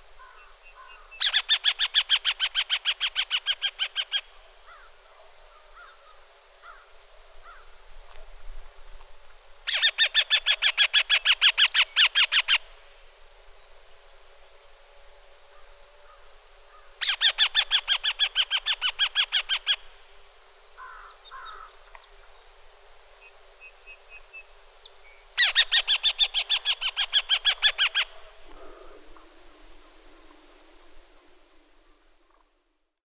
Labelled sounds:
Northern Harrier (Circus hudsonius)
- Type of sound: call